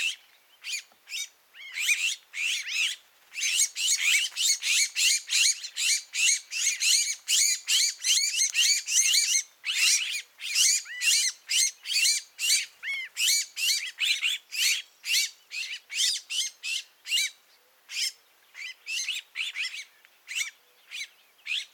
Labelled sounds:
Iberian Magpie (Cyanopica cooki)